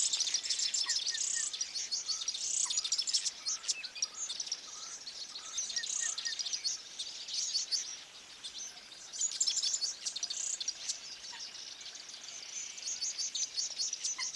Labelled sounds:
Southern Red Bishop (Euplectes orix)
- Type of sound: imitation, song
- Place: dam with wall, Seven Dams Conservancy, Bloemfontein, Free State, South Africa
- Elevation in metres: 1400
- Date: 2024-02-03 09:00